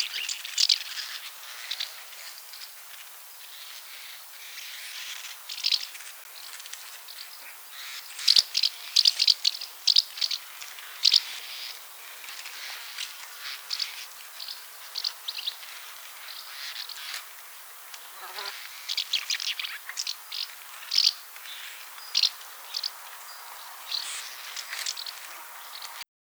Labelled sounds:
Common House Martin (Delichon urbicum)